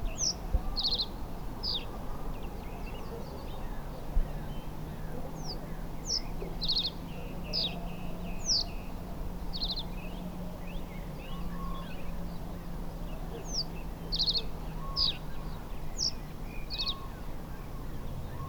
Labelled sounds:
Common Reed Bunting (Emberiza schoeniclus)
- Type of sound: song